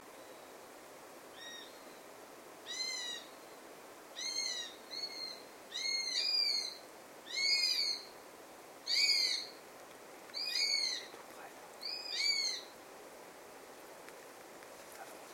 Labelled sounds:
Eurasian Sparrowhawk (Accipiter nisus)
- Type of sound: call
- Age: juvenile
- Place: Treschenu-Creyers, Drôme, Auvergne-Rhône-Alpes, France
- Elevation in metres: 950
- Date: 2013-08-11 14:00
- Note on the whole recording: Calls from 2 juveniles moving from one branch to another + 1 adult (at the end)